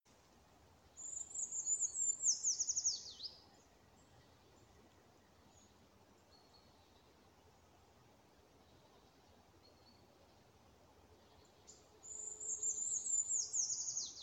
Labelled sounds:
Eurasian Treecreeper (Certhia familiaris)
- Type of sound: song
- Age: adult
- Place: Divoševci, Općina Velika Kopanica, Brod-Posavina County, Croatia
- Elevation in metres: 90
- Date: 2021-11-20 09:19
- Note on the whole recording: foraging and singing; probably a wintering bird since they are not breeding in this forest (as Certhia brachydactyla do); decidious forest